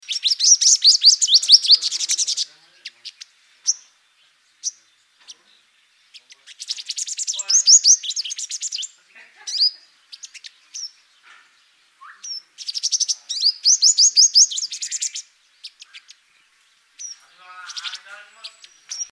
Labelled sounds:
Purple Sunbird (Cinnyris asiaticus)
- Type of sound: song
- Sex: male
- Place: Bhuj, Kutch, Gujarat, India
- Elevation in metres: 110
- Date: 2016-01-25 14:51
- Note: Same bird as XC409744